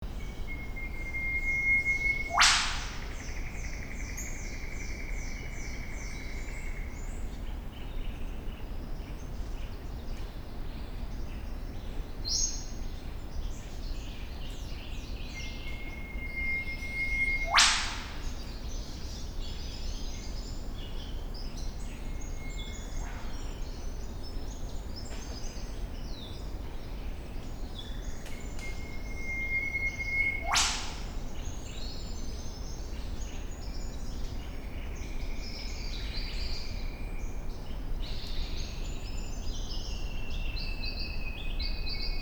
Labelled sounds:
Eastern Whipbird (Psophodes olivaceus)
- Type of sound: song
- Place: Lamington National Park (near O'reilly), Queensland, Australia
- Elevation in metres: 900
- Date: 2011-10-22 11:00